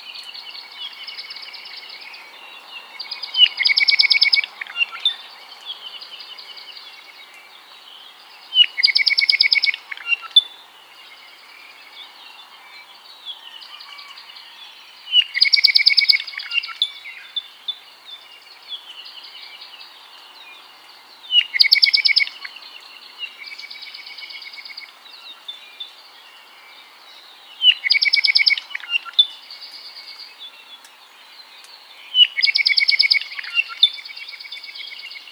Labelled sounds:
Apapane (Himatione sanguinea)
- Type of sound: song